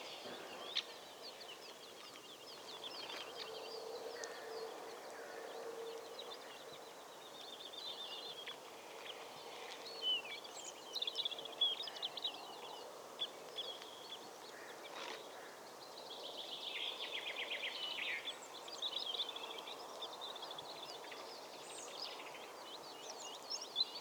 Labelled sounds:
Red Crossbill (Loxia curvirostra)
- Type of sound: flight call
- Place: La Chaux-du-Dombief, Jura, Bourgogne-Franche-Comté, France
- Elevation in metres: 1000
- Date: 2021-04-17 07:30